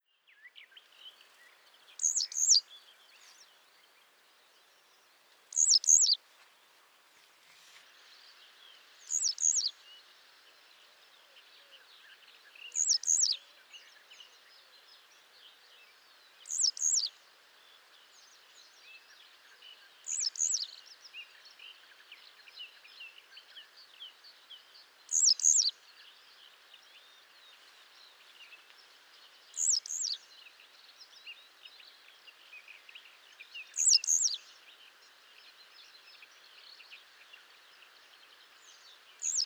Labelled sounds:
Western Yellow Wagtail (Motacilla flava)
- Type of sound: song
- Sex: male
- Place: Kaarlijärve, Elva Parish, Tartu maakond, Estonia
- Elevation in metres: 40
- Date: 2022-05-19 06:30